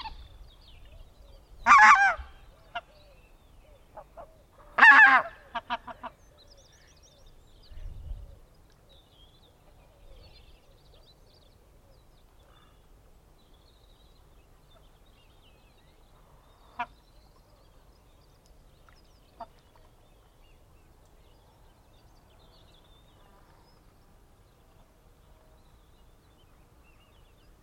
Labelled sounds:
Greater White-fronted Goose (Anser albifrons)
- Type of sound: call